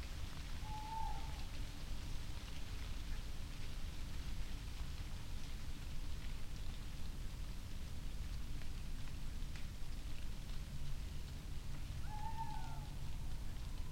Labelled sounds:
Tawny Owl (Strix aluco)
- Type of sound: call